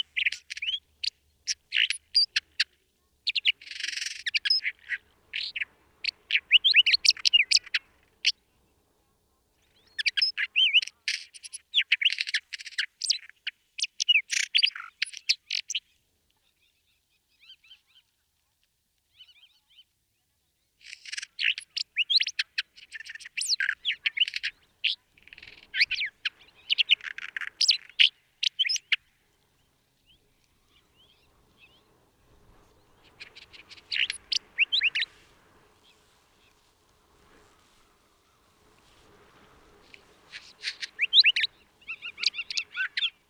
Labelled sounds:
Red-breasted Wheatear (Oenanthe bottae)
- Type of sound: song